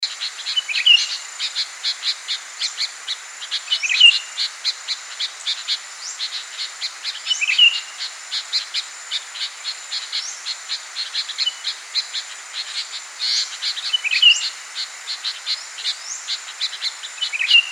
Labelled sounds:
Sooty-headed Bulbul (Pycnonotus aurigaster)
- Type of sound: call, song
- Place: Pos 2, Route to Mekongga, Wawo, North Kolaka Regency, South East Sulawesi, Indonesia
- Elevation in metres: 380
- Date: 2020-09-15 14:30